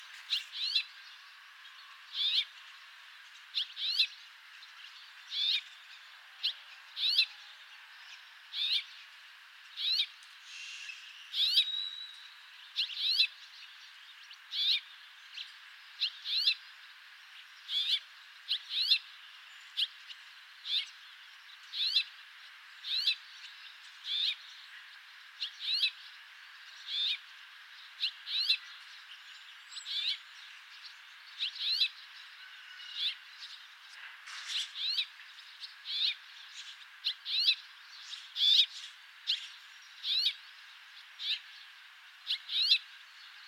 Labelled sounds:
House Finch (Haemorhous mexicanus)
- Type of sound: call
- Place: Iztapalapa (near Ciudad de México), Ciudad de México, Mexico
- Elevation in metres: 2200
- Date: 2021-08-20 07:30